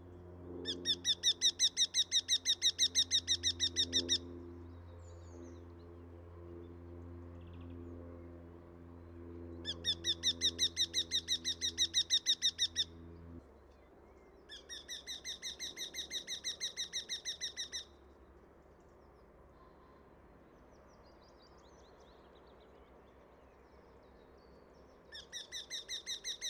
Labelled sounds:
Eurasian Wryneck (Jynx torquilla)
- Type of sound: song